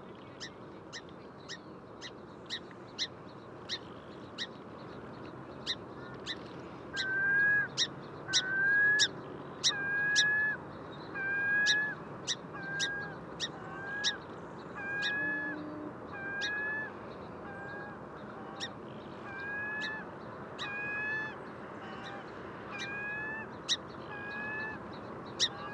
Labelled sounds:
Song Sparrow (Melospiza melodia)
- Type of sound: call